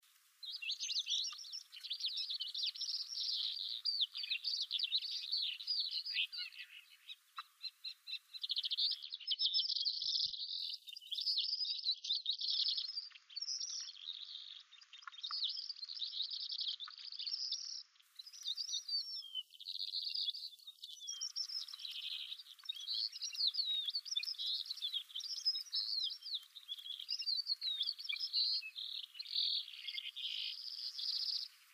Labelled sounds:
Calandra Lark (Melanocorypha calandra)
- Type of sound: song
- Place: Spain La Serena, Spain
- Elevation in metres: 450
- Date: 2012-04-26 16:00